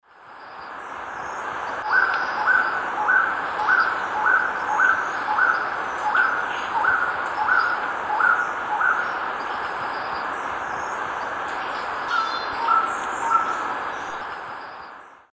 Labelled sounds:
Rufous-fronted Wood Quail (Odontophorus erythrops)
- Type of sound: song
- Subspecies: erythrops
- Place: El Oro: upper Buenaventura reserve, Ecuador
- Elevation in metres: 900
- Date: 1997-11-17
- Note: Moore et al. 2013: Bird Sounds of Ecuador DVD first 2 seconds looped